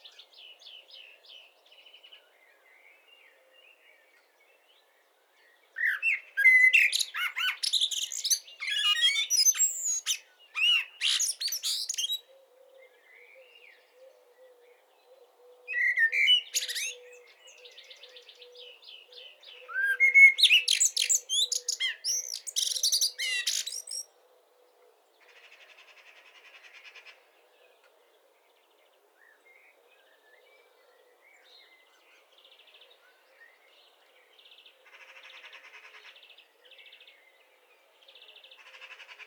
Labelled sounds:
Common Blackbird (Turdus merula)